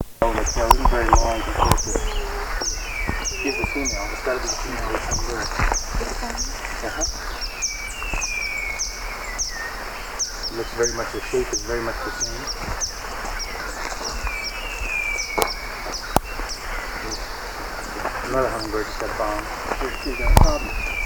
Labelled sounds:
Green-crowned Brilliant (Heliodoxa jacula)
- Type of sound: call
- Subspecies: jamersoni
- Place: Upper road, near Pinas, El Oro, Ecuador
- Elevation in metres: 1200
- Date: 1996-11-20
- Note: 2-3 birds, no adult males